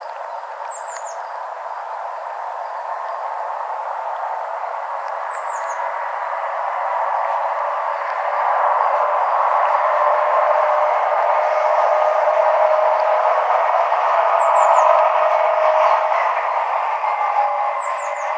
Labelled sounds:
Eurasian Blue Tit (Cyanistes caeruleus)
- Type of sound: call
- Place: Neuburg-Schrobenhausen (near Neuburg), Oberbayern, Bayern, Germany
- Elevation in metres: 380
- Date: 2015-03-26 10:30